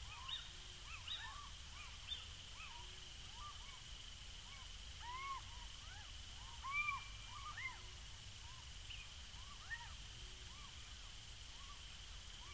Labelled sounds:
Little Owl (Athene noctua)